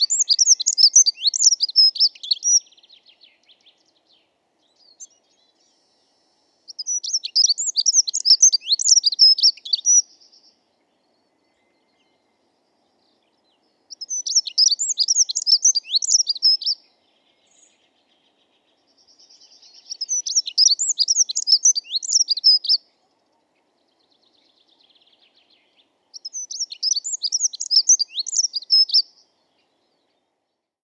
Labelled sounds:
Dunnock (Prunella modularis)
- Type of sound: song